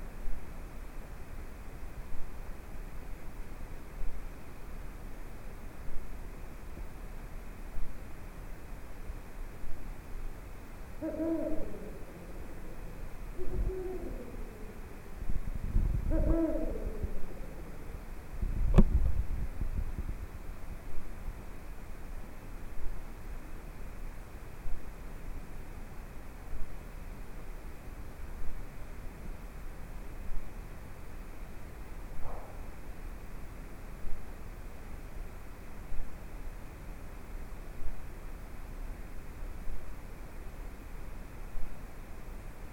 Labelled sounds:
Lesser Horned Owl (Bubo magellanicus)
- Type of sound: song